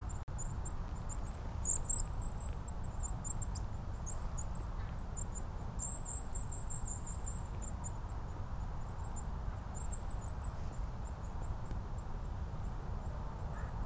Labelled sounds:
Goldcrest (Regulus regulus)
- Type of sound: call
- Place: Oder-Spree (near Spreenhagen), Brandenburg, Germany
- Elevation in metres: 40
- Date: 2014-10-26 06:45